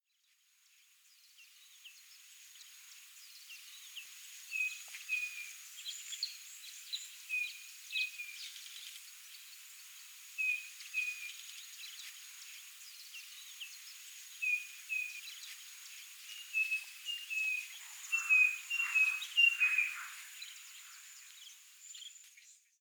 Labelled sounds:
Striped Kingfisher (Halcyon chelicuti)
- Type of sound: call
- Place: Modou's Bunting Place, Gambia
- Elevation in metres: 30
- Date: 2021-11-26 09:23